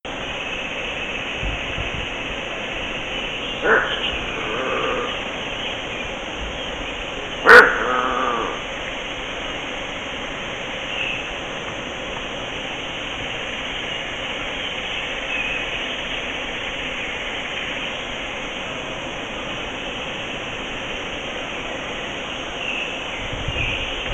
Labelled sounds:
Palm-nut Vulture (Gypohierax angolensis)
- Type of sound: call
- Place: Ngezi Forest, Pemba North Region, Pemba island, Tanzania
- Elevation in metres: 35
- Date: 2021-01-14 06:14
- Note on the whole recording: Several adults sitting on the canopy top. Sometimes flying short distances "mobbing" each other. Volumne up and stop-band-filter used